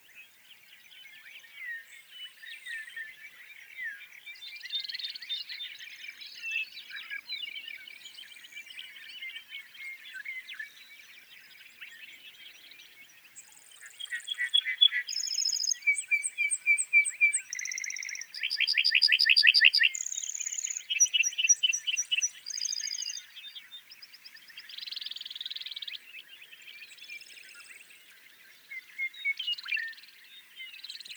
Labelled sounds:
Lark Bunting (Calamospiza melanocorys)